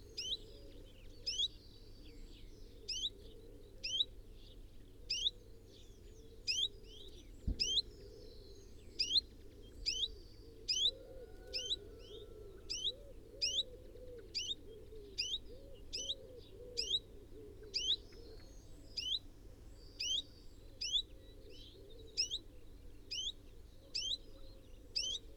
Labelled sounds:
Common Chiffchaff (Phylloscopus collybita)
- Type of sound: call